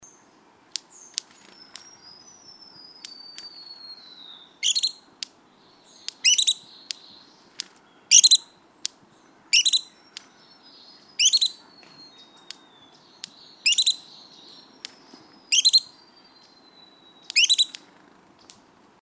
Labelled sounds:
Serra do Mar Tyrannulet (Phylloscartes difficilis)
- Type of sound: song
- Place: Itatiaia National Park. Agulhas Negras road, Brazil
- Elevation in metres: 1800
- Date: 2004-07-04 07:03